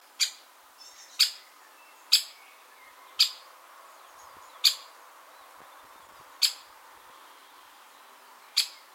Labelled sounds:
Great Spotted Woodpecker (Dendrocopos major)
- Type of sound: call
- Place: Vence, France
- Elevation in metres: 750
- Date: 2009-06-26 12:00